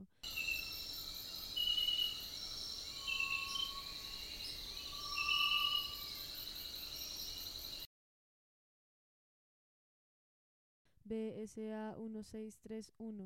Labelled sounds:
White-throated Tinamou (Tinamus guttatus)
- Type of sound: song
- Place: PNN Chiribiquete, Solano, Caquetá, Colombia
- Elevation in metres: 350
- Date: 2000-01-01